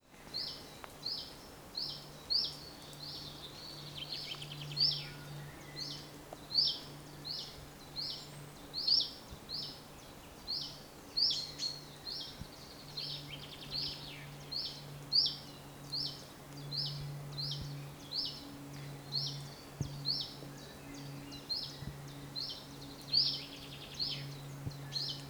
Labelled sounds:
Common Chiffchaff (Phylloscopus collybita)
- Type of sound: alarm call, call, sweeoo call
- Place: Naturpark Stromberg-Heuchelberg, Baden-Württemberg, Germany
- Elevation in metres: 400
- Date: 2017-05-12 15:33
- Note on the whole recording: Sweeoo call. Two Chiffchaffs alarming probably because of my presence. Mixed forest. (Two hours later XC369677). Common Chiffchaff (Phylloscopus collybita) sweeoo calls 2017